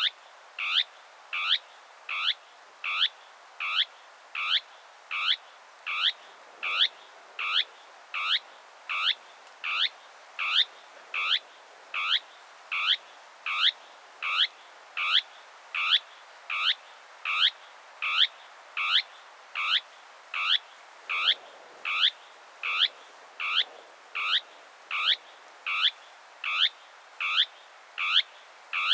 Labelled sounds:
Dusky Tapaculo (Scytalopus fuscus)
- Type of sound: song